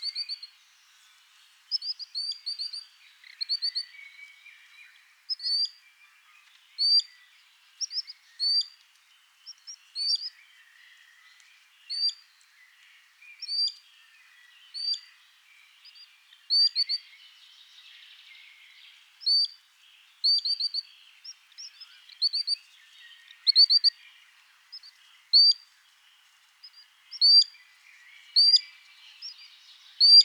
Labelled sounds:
Common Sandpiper (Actitis hypoleucos)